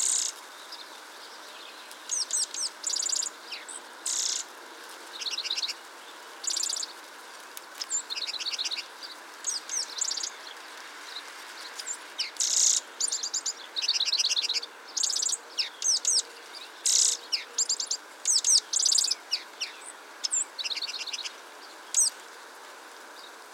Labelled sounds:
Dark-eyed Junco (Junco hyemalis)
- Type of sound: song